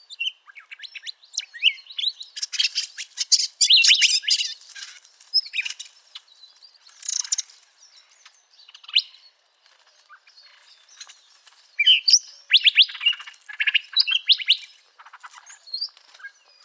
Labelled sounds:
Curve-billed Thrasher (Toxostoma curvirostre)